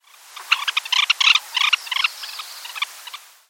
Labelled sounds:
Red-necked Phalarope (Phalaropus lobatus)
- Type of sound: call, song
- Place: Vadso, Vadsø, Finnmark, Norway
- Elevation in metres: 30
- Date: 2018-06-09 07:00